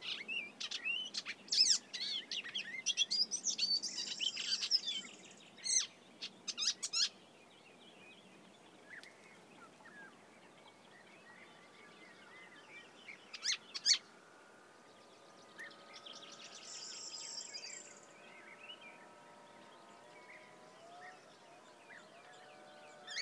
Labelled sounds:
Icterine Warbler (Hippolais icterina)
- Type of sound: song